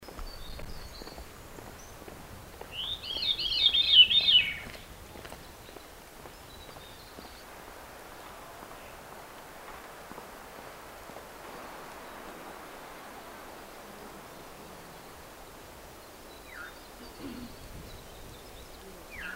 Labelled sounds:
Veery (Catharus fuscescens)
- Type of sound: call, song
- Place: Clingman's Dome, Great Smoky Mountains National Park, North Carolina, United States
- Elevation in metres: 2000
- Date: 2013-06-12 08:00